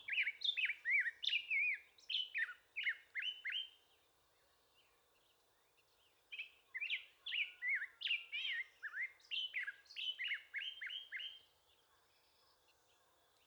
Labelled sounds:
Black-headed Grosbeak (Pheucticus melanocephalus)
- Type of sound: song